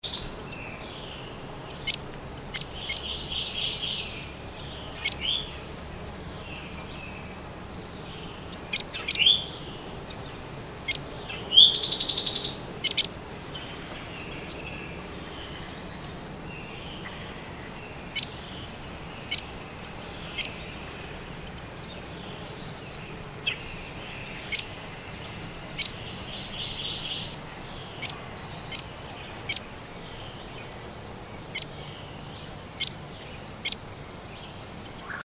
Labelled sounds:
Blue-winged Warbler (Vermivora cyanoptera)
- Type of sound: call, song
- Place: Renovare Blvd, Oak Ridge, Tennessee, United States
- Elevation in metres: 150
- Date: 2012-06-13